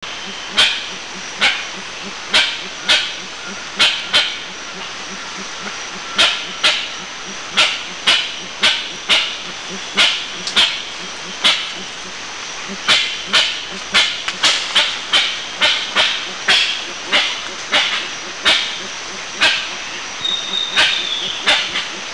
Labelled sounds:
Pale-winged Trumpeter (Psophia leucoptera)
- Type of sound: call
- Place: Rio Cupodnoe - RC Amarakaeri (Madre de Dios), Peru
- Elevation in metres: 500
- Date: 2008-05-15 09:00
- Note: Intergroup encounter